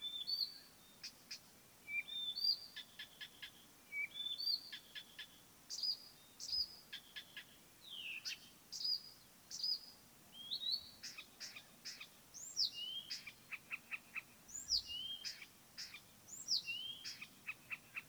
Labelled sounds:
Blyth's Reed Warbler (Acrocephalus dumetorum)
- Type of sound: song